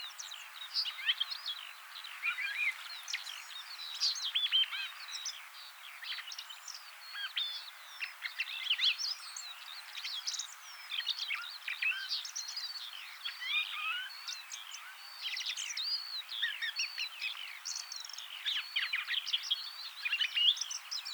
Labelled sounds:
Song Thrush (Turdus philomelos)